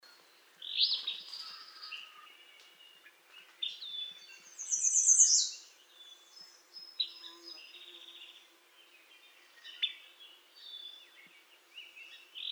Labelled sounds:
Alder Flycatcher (Empidonax alnorum)
- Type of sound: call, song
- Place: Tyhee Lake Provincial Park, near Telkwa, British Columbia, Canada
- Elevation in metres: 500
- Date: 2014-06-22 05:49
- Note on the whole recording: calls from one bird, song phrases from another